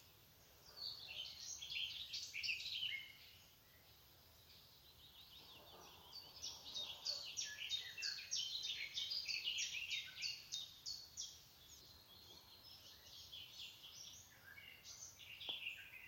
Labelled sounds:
Common Chiffchaff (Phylloscopus collybita)
- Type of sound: song